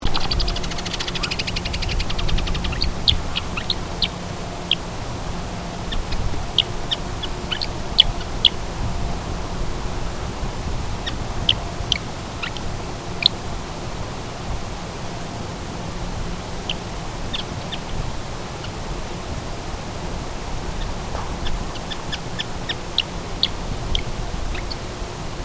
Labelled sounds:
Snow Mountain Robin (Petroica archboldi)
- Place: Grasberg, Freeport, Snow Mts, Papua, Indonesia
- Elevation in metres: 4100
- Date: 2000-08-05 08:00